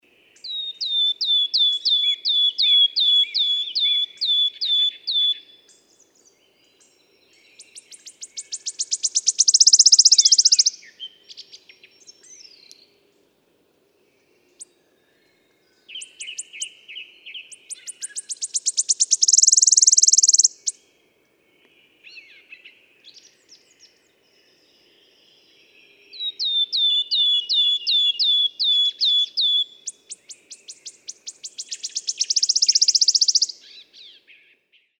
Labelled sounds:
Wood Warbler (Phylloscopus sibilatrix)
- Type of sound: song
- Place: Véronnes, Côte-d'Or, Burgundy, France
- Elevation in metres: 280
- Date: 2013-04-24 08:00